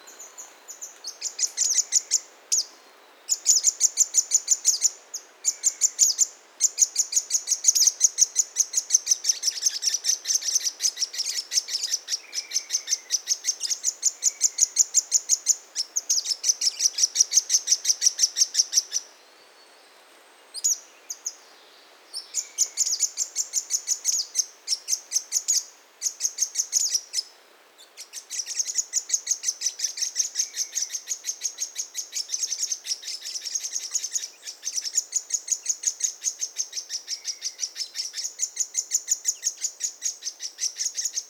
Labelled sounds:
Checker-throated Stipplethroat (Epinecrophylla fulviventris)
- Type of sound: call
- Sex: male
- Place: Achiote, Colón, Panama
- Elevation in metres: 10
- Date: 2019-02-11 10:00
- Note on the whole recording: one bird same ind. as XC456878